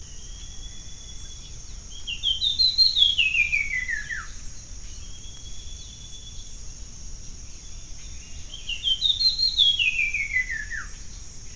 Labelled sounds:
Sumichrast's Wren (Hylorchilus sumichrasti)
- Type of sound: song
- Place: Vega del Sol area, Oaxaca, Mexico
- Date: 2003-04-17 07:00
- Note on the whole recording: ID certainty 100%. (Archiv. tape 168 side B track 43 seq. B)